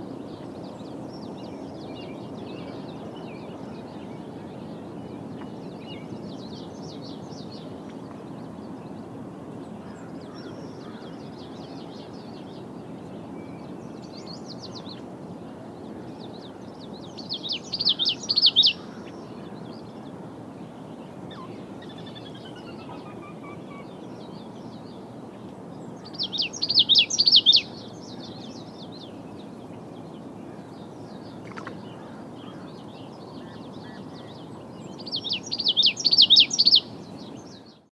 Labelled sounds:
Common Yellowthroat (Geothlypis trichas)
- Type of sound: song